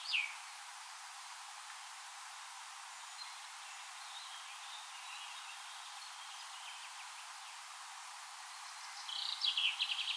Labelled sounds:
Common Chaffinch (Fringilla coelebs)
- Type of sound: song